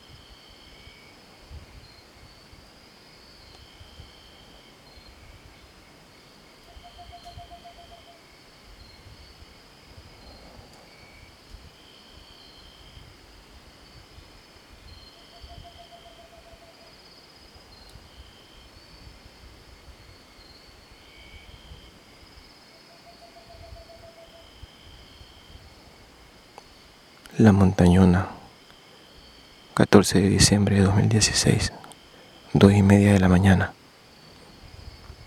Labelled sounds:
Whiskered Screech Owl (Megascops trichopsis)
- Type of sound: song